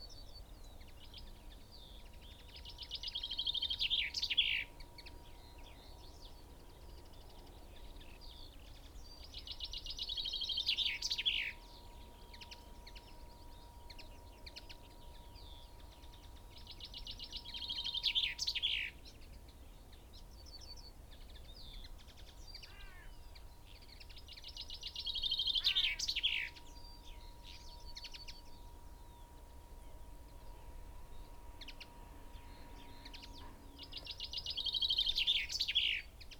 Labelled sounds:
Common Chaffinch (Fringilla coelebs)
- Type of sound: song
- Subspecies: coelebs
- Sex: male
- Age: adult
- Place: Ryedale District (near Weaverthorpe), North Yorkshire, England, United Kingdom
- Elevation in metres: 90
- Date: 2021-04-24 08:05
- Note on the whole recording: Chaffinch song ... dpa 4060s clipped to twigs to Zoom H5 ... not edited ... background noise ... extended unattended recording